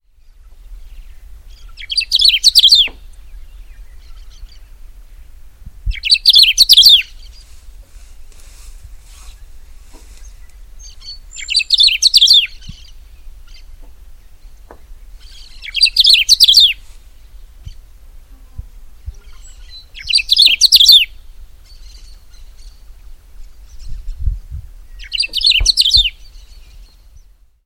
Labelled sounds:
Black-throated Saltator (Saltatricula atricollis)
- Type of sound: song
- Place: Grajaú, Grajaú, Maranhão, Brazil
- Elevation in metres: 240
- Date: 2016-11-06 07:00